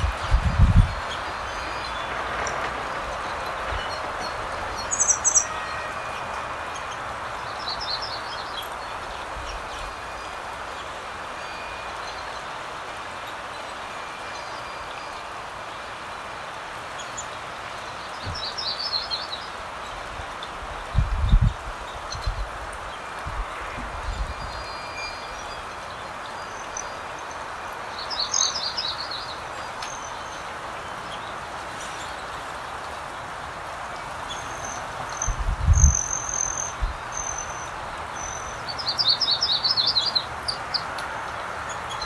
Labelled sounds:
Red Crossbill (Loxia curvirostra)
- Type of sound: call